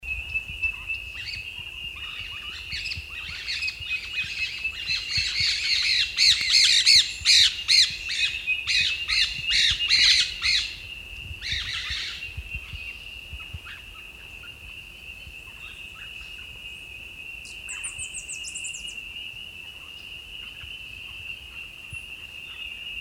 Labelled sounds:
Santa Marta Parakeet (Pyrrhura viridicata)
- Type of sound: call
- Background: Metallura tyrianthina (call), Patagioenas fasciata (song)
- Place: Magdalena: San Lorenzo ridge, Sierra Nevada de Santa Marta, Colombia
- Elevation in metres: 2325
- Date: 2007-02-13 06:50
- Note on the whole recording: Humid forest. Krabbe (2008) cut 4. Tape reference: B 289-298